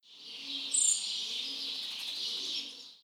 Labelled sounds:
Common Blackbird (Turdus merula)
- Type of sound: flight call
- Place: Cordes-sur-Ciel, Tarn, Occitanie, France
- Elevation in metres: 280
- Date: 2020-05-16 06:30